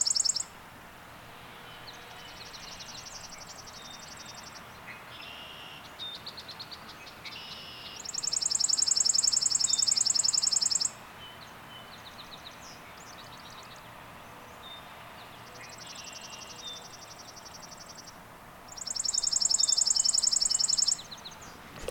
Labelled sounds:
Chipping Sparrow (Spizella passerina)
- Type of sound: song